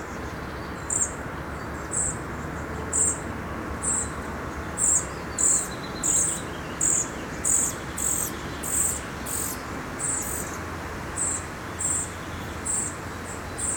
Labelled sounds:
Spotted Flycatcher (Muscicapa striata)
- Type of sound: begging call